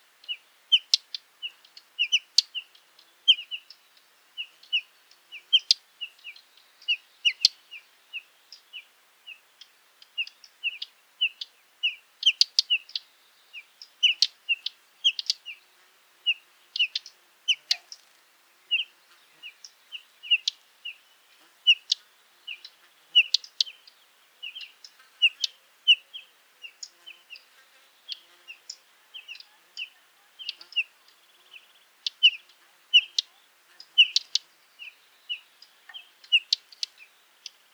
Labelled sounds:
Whinchat (Saxicola rubetra)
- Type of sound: alarm call